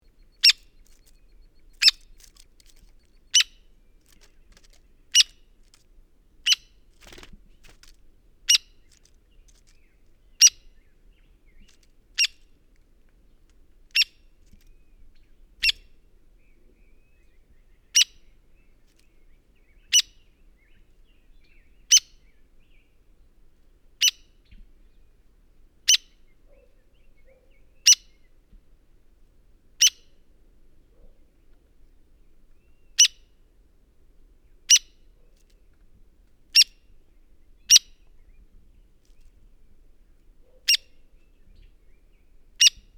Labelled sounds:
Arizona Woodpecker (Leuconotopicus arizonae)
- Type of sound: call
- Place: Madera Canyon, Santa Cruz Co., Arizona, United States
- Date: 2009-06-03 06:00
- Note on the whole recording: calls from an adult male over a nest